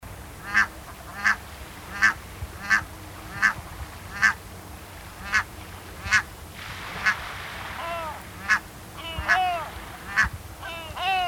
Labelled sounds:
Barnacle Goose (Branta leucopsis)
- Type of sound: call
- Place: Hallands Väderö, Sweden
- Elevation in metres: 5
- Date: 2018-05-15 09:00